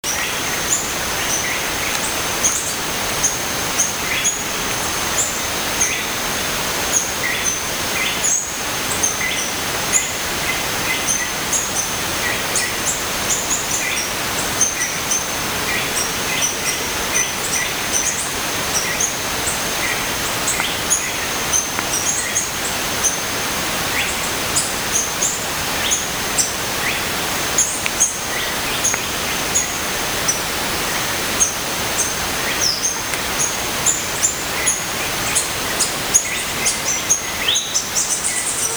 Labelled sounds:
Seven-colored Tanager (Tangara fastuosa)
- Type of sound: call
- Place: São Vicente Ferrer, São Vicente Ferrer, Pernambuco, Brazil
- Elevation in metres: 500
- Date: 2016-02-08 10:57
- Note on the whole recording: With mixed flock containing, among others, Flame-crested Tanager and Violaceous Euphonia